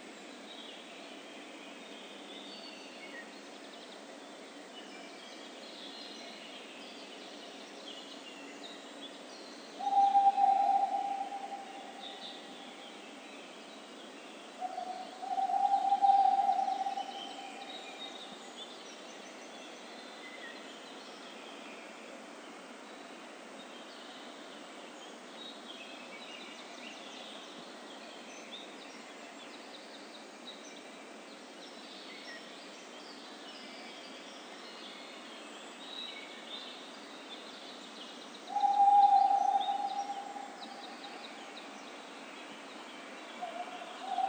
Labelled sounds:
Tawny Owl (Strix aluco)
- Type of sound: song